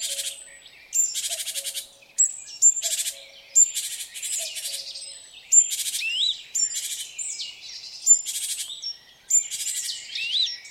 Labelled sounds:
Great Tit (Parus major)
- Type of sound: alarm call